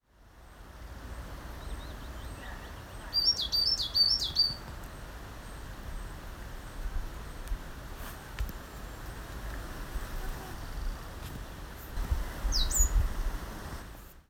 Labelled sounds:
Coal Tit (Periparus ater)
- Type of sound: song
- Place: Connemara NP, Cty Galway, Ireland
- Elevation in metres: 220
- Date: 2019-06-03 17:42